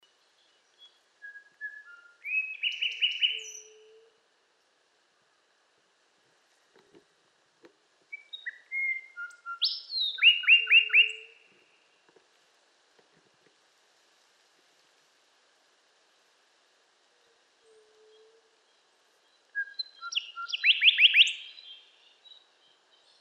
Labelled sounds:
Sinaloa Wren (Thryophilus sinaloa)
- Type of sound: song
- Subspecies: cinereus
- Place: Rancho Santa Barbara, Sonora, Mexico
- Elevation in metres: 1000
- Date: 2018-05-12 09:36
- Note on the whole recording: singing from 8m up in a viney tangle in a riparian tree; Arroyo Santa Barbara; individual no 3 of three recorded on this date